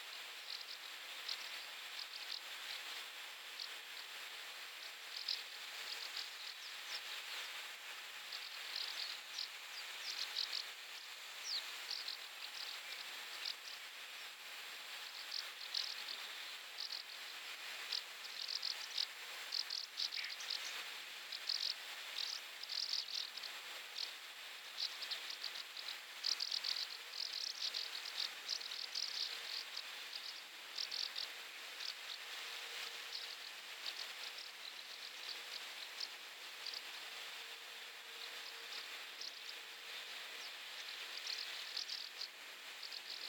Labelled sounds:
Common House Martin (Delichon urbicum)
- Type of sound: flight call